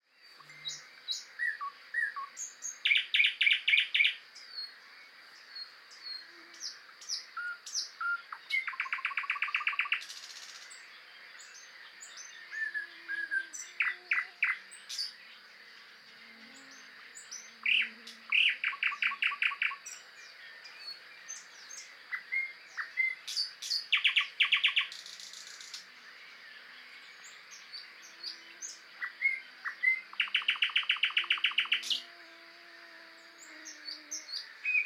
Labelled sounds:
Thrush Nightingale (Luscinia luscinia)
- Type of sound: song
- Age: adult
- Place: Poleski NP, Gmina Urszulin, Włodawa County, Lublin Voivodeship, Poland
- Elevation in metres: 170
- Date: 2023-05-25 21:00
- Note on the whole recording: dense bushes on a bank of the fish pond (reserve Bubnow)